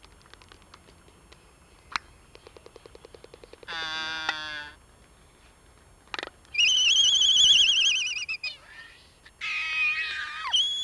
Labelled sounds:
Laysan Albatross (Phoebastria immutabilis)
- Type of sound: call